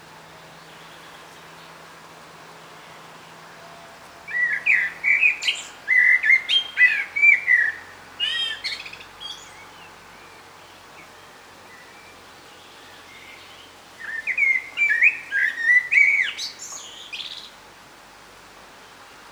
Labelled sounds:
Common Blackbird (Turdus merula)
- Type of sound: song